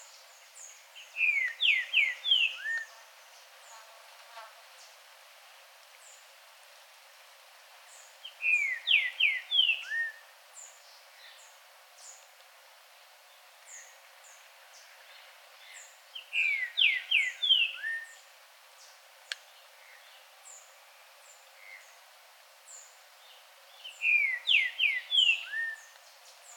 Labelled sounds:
Green-winged Saltator (Saltator similis)
- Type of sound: song